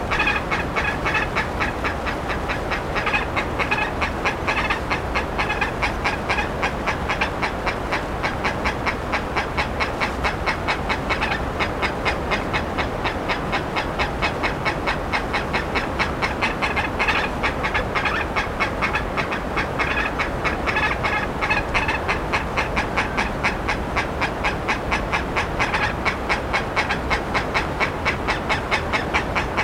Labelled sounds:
Andean Guan (Penelope montagnii)
- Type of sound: call